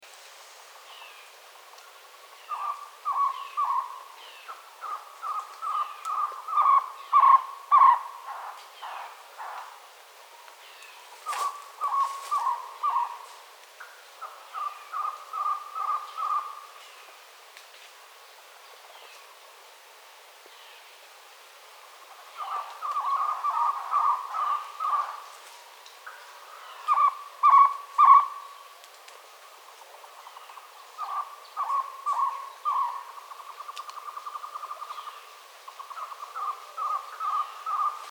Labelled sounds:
Cuban Trogon (Priotelus temnurus)
- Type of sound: call
- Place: Los Hondones (approximate), Matanzas Province, Cuba
- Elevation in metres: 15
- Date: 2011-02-18 07:59